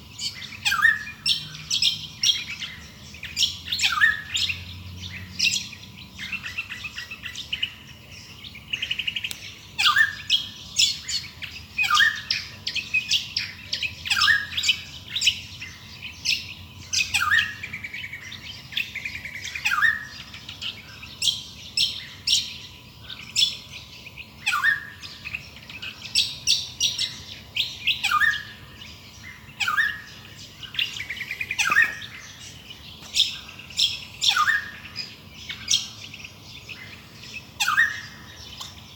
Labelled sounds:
Little Friarbird (Philemon citreogularis)
- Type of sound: dawn song